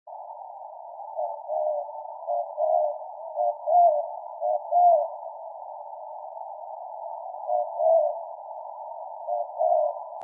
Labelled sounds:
Spotted Dove (Spilopelia chinensis)
- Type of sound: song
- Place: Tambon Ban Pao, Amphoe Mueang Lampang, Chang Wat Lampang, Thailand
- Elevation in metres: 280
- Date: 2017-07-28 11:00